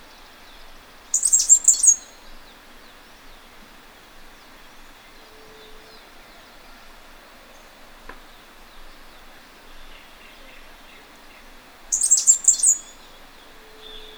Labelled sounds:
Sooty Grassquit (Asemospiza fuliginosa)
- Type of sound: canto